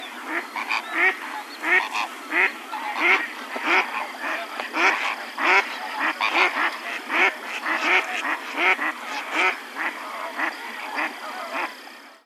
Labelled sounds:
Mallard (Anas platyrhynchos)
- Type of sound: call
- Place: La Puebla del Río, Sevilla, Andalucía, Spain
- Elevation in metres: 20
- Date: 2016-02-04 18:00
- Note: Recorded in a big, shallow lake, with plenty of shore vegetation